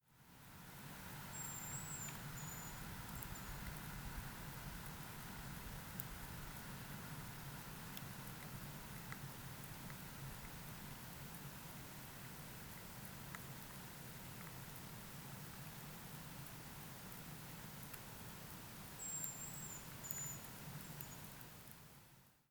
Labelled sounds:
Hazel Grouse (Tetrastes bonasia)
- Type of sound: song
- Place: Gmina Dubeninki (near Czarnowo Średnie), gołdapski, Warmińsko-Mazurskie, Poland
- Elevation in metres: 190
- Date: 2021-01-20 10:00
- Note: Temperate mixed forest. Autonomous recorder (AudioMoth)